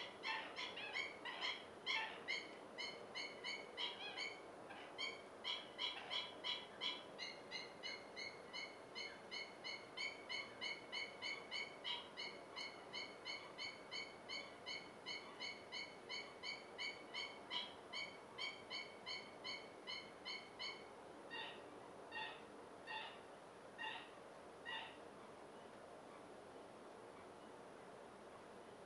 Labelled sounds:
Black-winged Stilt (Himantopus himantopus)
- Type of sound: song